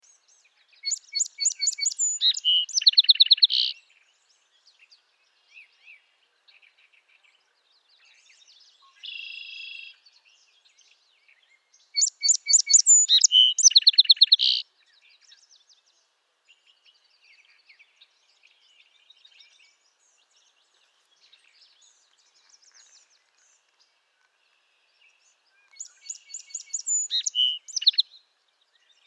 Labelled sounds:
Song Sparrow (Melospiza melodia)
- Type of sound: song
- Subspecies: melodia
- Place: Tawas Point State Park (near East Tawas), Iosco County, Michigan, United States
- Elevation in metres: 180
- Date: 2023-05-18 10:30